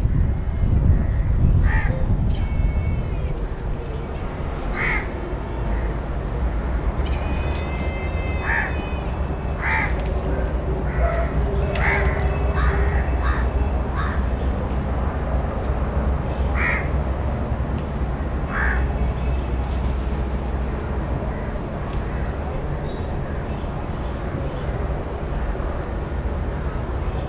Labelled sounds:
House Crow (Corvus splendens)
- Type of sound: call